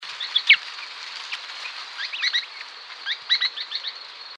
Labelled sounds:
Marsh Antwren (Formicivora acutirostris)
- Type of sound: call
- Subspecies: paludicola
- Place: 10km east of Moji das Cruzes, SP, Brazil
- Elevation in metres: 750
- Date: 2006-06-03 09:00
- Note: Single call note from a male